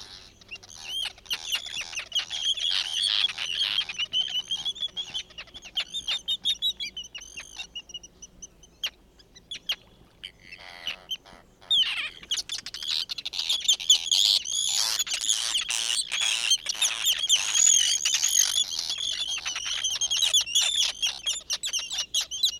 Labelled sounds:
Arctic Tern (Sterna paradisaea)